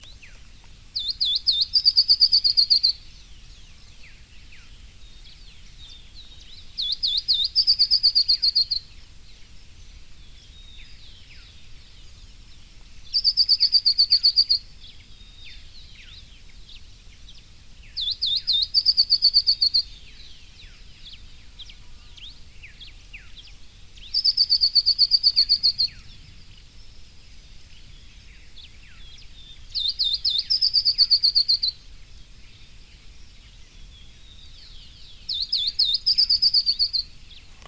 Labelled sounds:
Tropical Gnatcatcher (Polioptila plumbea)
- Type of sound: song
- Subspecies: atricapilla
- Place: Canudos, Bahia, Brazil
- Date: 2004-01-26 05:30
- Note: ID certainty 100%. (Archiv. tape 301 side B track 33 seq. A)